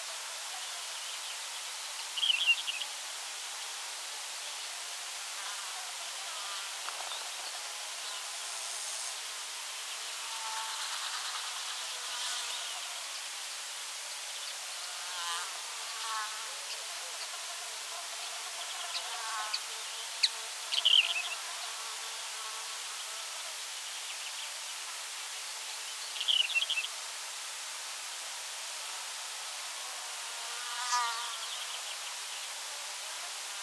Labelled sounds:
Western Black-eared Wheatear (Oenanthe hispanica)